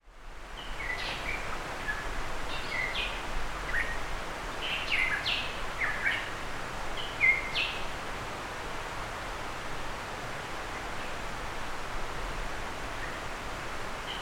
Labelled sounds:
Tahiti Monarch (Pomarea nigra)
- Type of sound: song
- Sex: male
- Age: adult
- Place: Pā'ea, Windward Islands, France
- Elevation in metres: 300
- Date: 2022-05-07 09:30
- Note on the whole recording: No filtering or modifications to the original recording. Adults feeding juveniles close to the canopy